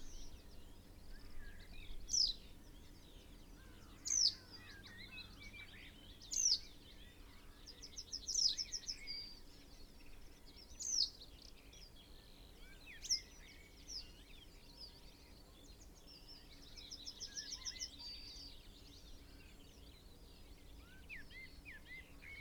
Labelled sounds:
Western Yellow Wagtail (Motacilla flava)